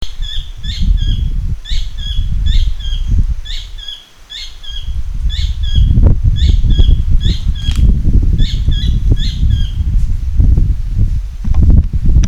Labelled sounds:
Collared Kingfisher (Todiramphus chloris)
- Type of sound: call
- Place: Kawthoung (near Kampong Ulu), Kaw Thaung District, Tanintharyi Region, Myanmar
- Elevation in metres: 10
- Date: 2014-01-31 07:00